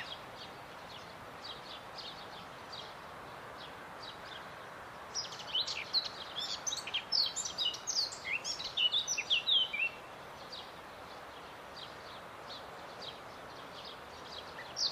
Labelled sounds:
Eurasian Blackcap (Sylvia atricapilla)
- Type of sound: song